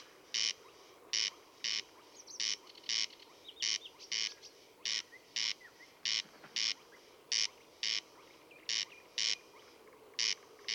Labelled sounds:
Corn Crake (Crex crex)
- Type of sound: song